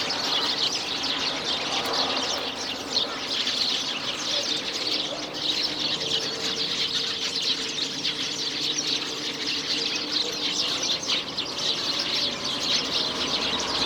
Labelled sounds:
Eurasian Tree Sparrow (Passer montanus)